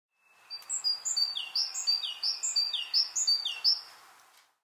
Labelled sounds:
Great Tit (Parus major)
- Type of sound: song
- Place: München (near Taufkirchen), Oberbayern, Bayern, Germany
- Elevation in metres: 600
- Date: 2022-01-26 13:30